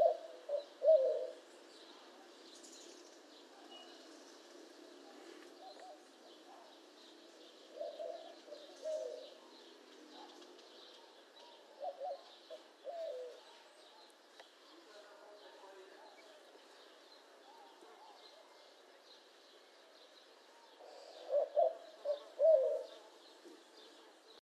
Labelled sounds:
White-winged Dove (Zenaida asiatica)
- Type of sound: song